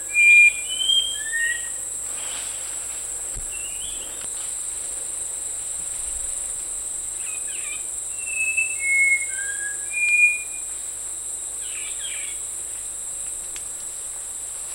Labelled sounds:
Sooty-capped Babbler (Malacopteron affine)
- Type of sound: song